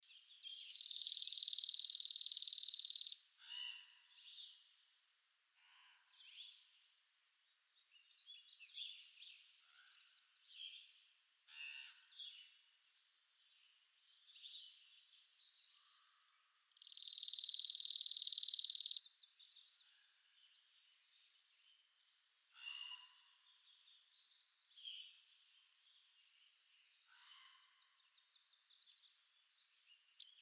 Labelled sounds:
Chipping Sparrow (Spizella passerina)
- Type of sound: song
- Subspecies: arizonae
- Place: Cranberry Marsh, Valemount, Fraser-Fort George, British Columbia, Canada
- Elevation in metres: 800
- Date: 2014-06-27 08:40